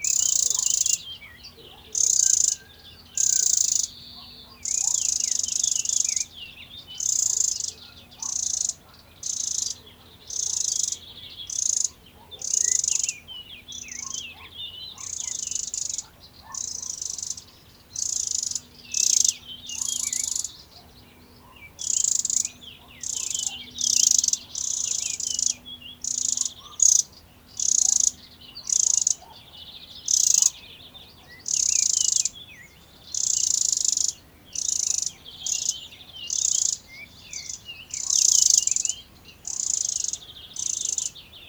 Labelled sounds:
Eurasian Wren (Troglodytes troglodytes)
- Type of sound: alarm call